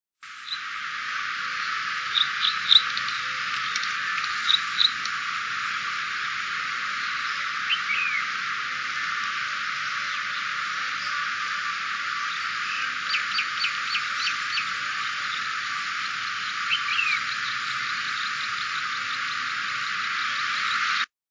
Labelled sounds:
Plain Prinia (Prinia inornata)
- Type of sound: song
- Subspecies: herberti
- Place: Impact Convention Center, Amphoe Pak Kret, Nonthaburi, Bangkok, Thailand
- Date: 2004-07-13